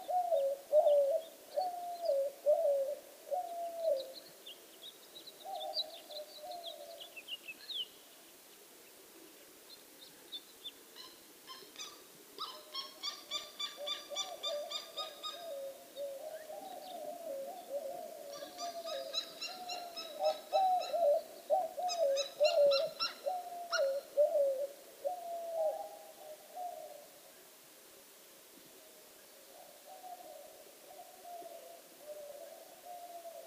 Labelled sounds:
White-winged Dove (Zenaida asiatica)